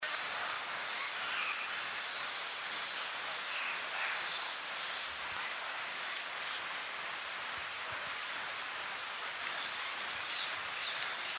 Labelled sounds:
Rufous-throated Sapphire (Hylocharis sapphirina)
- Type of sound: call, song
- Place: Rio Salobre, Una, Bahia, Brazil
- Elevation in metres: 34
- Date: 2008-06-21 11:30
- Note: DCB 621-7